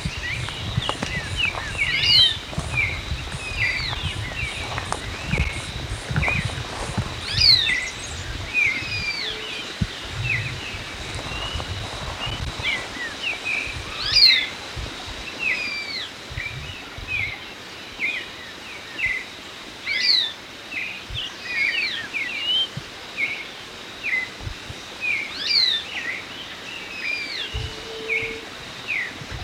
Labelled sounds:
Maranon Spinetail (Synallaxis maranonica)
- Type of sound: call